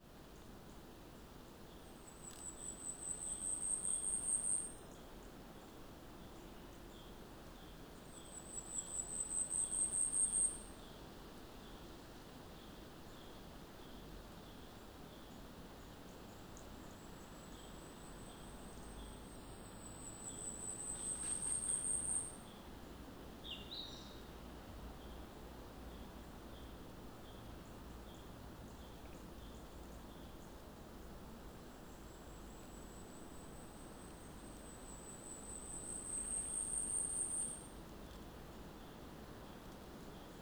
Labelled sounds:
Asian Stubtail (Urosphena squameiceps)
- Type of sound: call, dawn song
- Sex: male
- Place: Beijing, Ling shan, China
- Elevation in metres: 1300
- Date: 2023-06-20 17:00
- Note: 灵山小龙门国家森林公园。狗食槽。